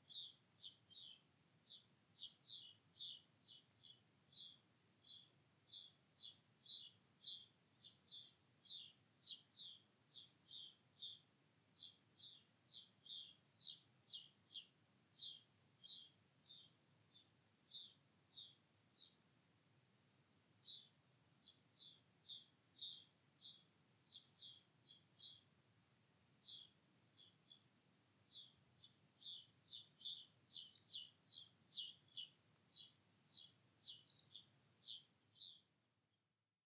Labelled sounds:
Grey-crowned Rosy Finch (Leucosticte tephrocotis)
- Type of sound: call